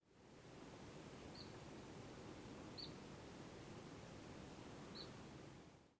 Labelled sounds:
Eurasian Coot (Fulica atra)
- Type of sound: nocturnal flight call
- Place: Dalfsen, Pleijendal (near Dalfsen), Dalfsen, Overijssel, Netherlands
- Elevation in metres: 10
- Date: 2019-04-10 02:00